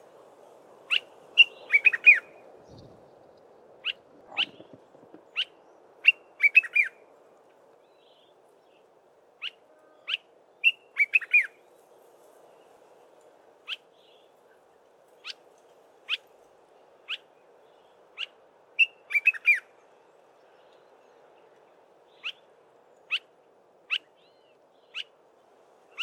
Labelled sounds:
Dark-capped Bulbul (Pycnonotus tricolor)
- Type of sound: song
- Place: Makana Local Municipality (near KwaNdwanyana), Western District, Eastern Cape, South Africa
- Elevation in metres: 500
- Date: 2021-03-21 06:30